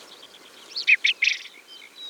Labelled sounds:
Japanese Quail (Coturnix japonica)
- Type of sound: song
- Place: Kabansky District, Buryatiya Republits, Russian Federation
- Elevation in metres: 460
- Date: 2019-06-23 05:00